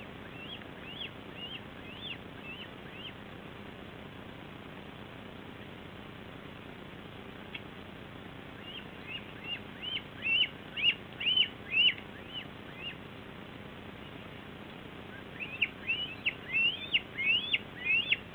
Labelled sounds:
Crested Honey Buzzard (Pernis ptilorhynchus)
- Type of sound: begging call